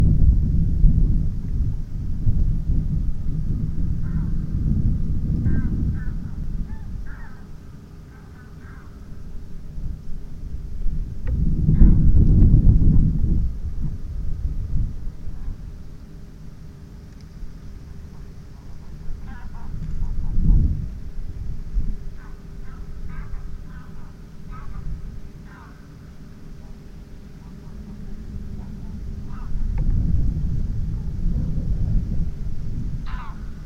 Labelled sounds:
Greylag Goose (Anser anser)
- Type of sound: nocturnal flight call
- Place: Nationalparkzentrum Wattenmeer (near Cuxhaven), Niedersachsen, Germany
- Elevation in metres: 10
- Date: 2023-10-27 03:30